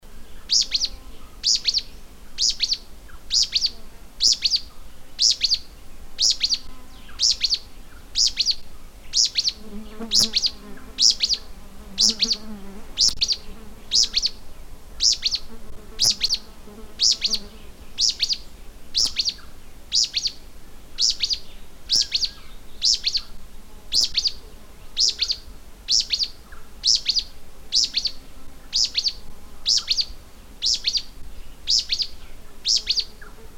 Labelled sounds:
Pale-breasted Spinetail (Synallaxis albescens)
- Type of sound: song
- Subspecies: australis
- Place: La Rioja: RP 25 (4), Argentina
- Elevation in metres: 340
- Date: 2019-11-01 08:25